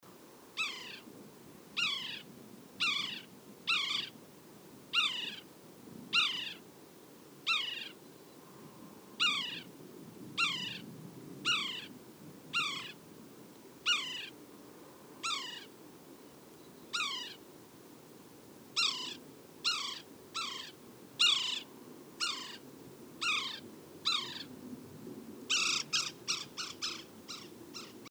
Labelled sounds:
Red-breasted Sapsucker (Sphyrapicus ruber)
- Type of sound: call
- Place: Dechambeau Creek, NW Mono Basin, Mono County, California, United States
- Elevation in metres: 2100
- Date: 2015-03-30 00:00